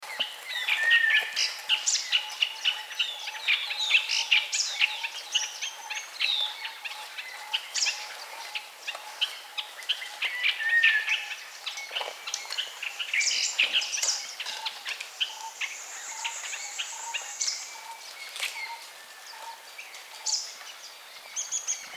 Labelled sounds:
White-bellied Drongo (Dicrurus caerulescens)
- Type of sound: call
- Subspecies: caerulescens
- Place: Melghat Tiger Reserve, Maharashtra, India
- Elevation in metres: 650
- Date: 2016-01-29 08:49